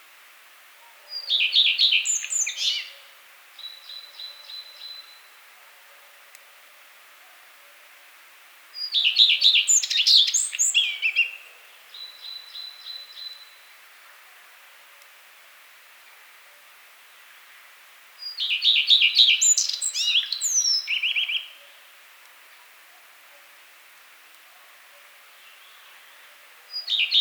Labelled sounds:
Common Redstart (Phoenicurus phoenicurus)
- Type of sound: song